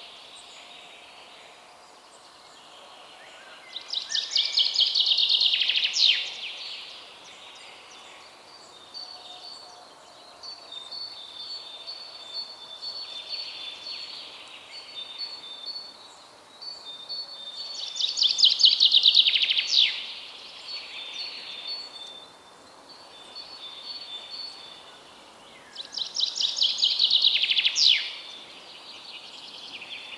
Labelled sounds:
Common Chaffinch (Fringilla coelebs)
- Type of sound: song